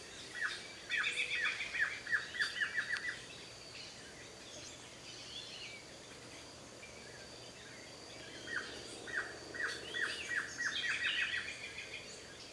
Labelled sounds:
Glossy Antshrike (Sakesphorus luctuosus)
- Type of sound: song
- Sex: male
- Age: adult
- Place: Foz do rio Sucupira, Porto Franco, Maranhão, Brazil
- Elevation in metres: 140
- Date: 2022-12-06 8:05
- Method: in the hand